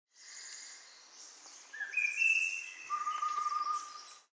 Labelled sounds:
Slender-billed Scimitar Babbler (Pomatorhinus superciliaris)
- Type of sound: call, song
- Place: Eagle Nest, Bompu camp area, Arrunachal Pradesh, India
- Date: 2018-04-01 07:00